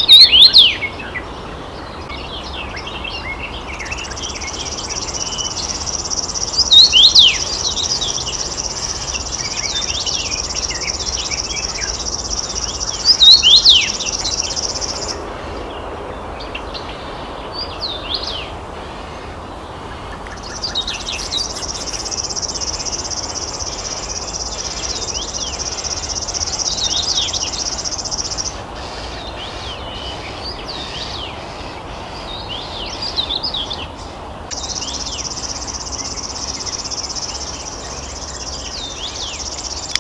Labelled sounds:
River Warbler (Locustella fluviatilis)
- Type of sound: song